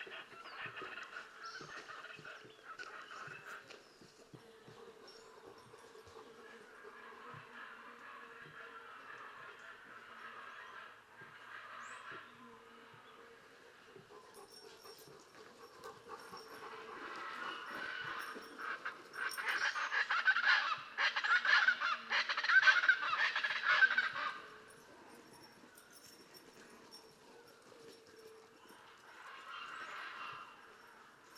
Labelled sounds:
Rufous-bellied Chachalaca (Ortalis wagleri)